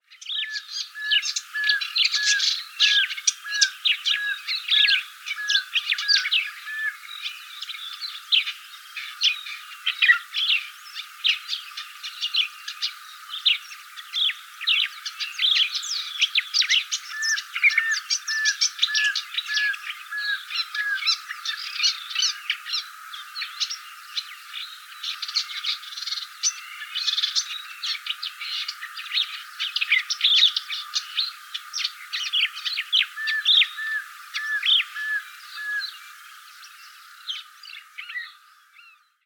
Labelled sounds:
Icterine Warbler (Hippolais icterina)
- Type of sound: song
- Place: City of Matlosana (near Dominion Reefs), Southern DC, North West, South Africa
- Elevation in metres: 1400
- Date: 2021-02-27 06:30
- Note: Calling from thick foliage in thorn trees